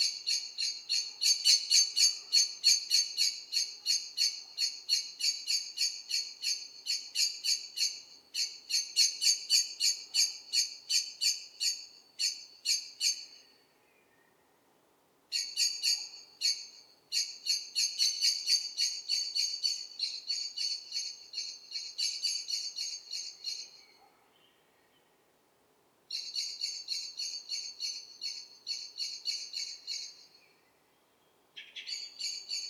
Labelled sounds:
Common Blackbird (Turdus merula)